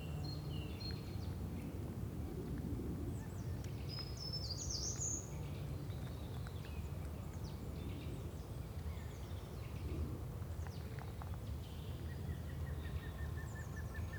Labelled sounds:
Short-toed Treecreeper (Certhia brachydactyla)